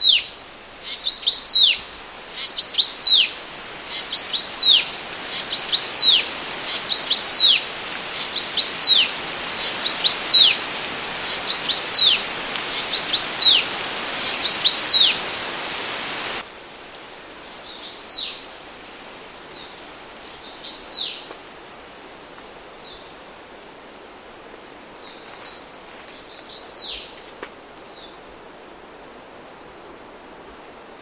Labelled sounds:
Black-bibbed Monarch (Symposiachrus mundus)
- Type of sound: call